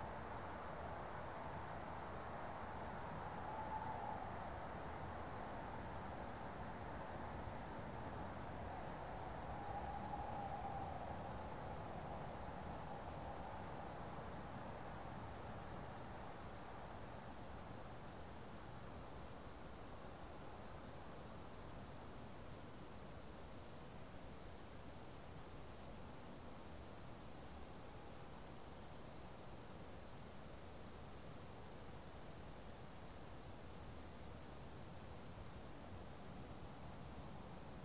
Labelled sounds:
Tawny Owl (Strix aluco)
- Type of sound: song